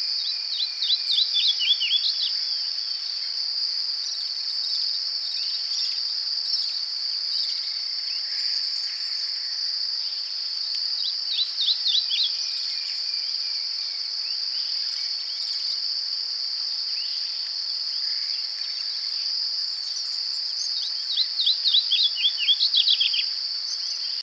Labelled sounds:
Southern Yellowthroat (Geothlypis velata)
- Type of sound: song